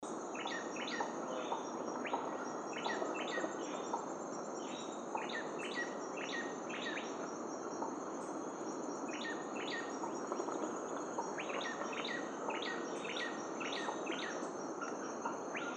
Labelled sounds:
Chestnut-breasted Malkoha (Phaenicophaeus curvirostris)
- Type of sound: call
- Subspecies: oeneicaudus
- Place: North Siberut, Kepulauan Mentawai, West Sumatra, Indonesia
- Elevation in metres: 50
- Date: 2019-08-24 06:19
- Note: "Mentawai Malkoha"